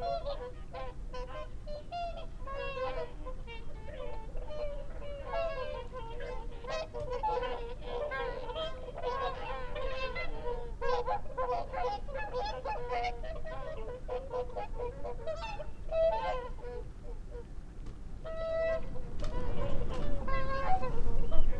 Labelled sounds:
Whooper Swan (Cygnus cygnus)